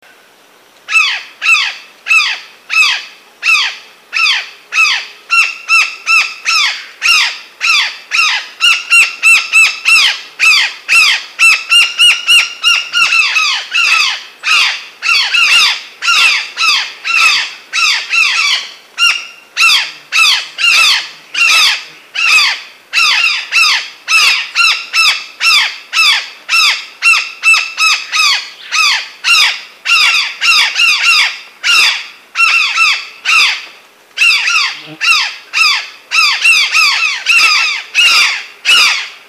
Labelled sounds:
Azure Jay (Cyanocorax caeruleus)
- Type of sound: song
- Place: Reserva Volta Velha, Itapoá, SC, Brazil
- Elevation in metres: 10
- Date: 2008-12-26 09:00